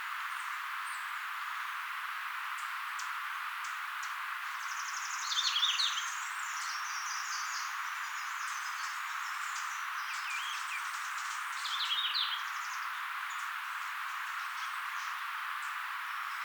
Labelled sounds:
Ashy-throated Bush Tanager (Chlorospingus canigularis)
- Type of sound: song